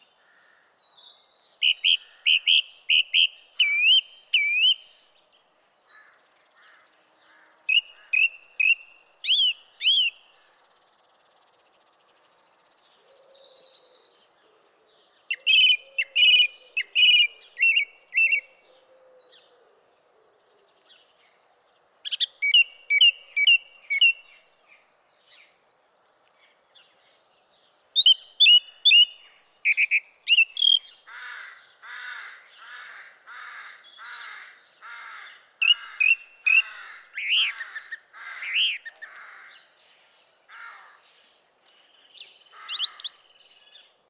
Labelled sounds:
Song Thrush (Turdus philomelos)